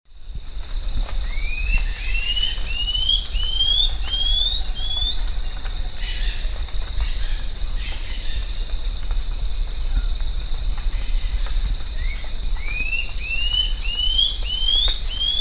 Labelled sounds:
Common Scale-backed Antbird (Willisornis poecilinotus)
- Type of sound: song
- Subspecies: gutturalis
- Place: Madre Selva, Loreto, Peru
- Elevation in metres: 100
- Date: 2009-05-02 6:45
- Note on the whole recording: Male after human imitation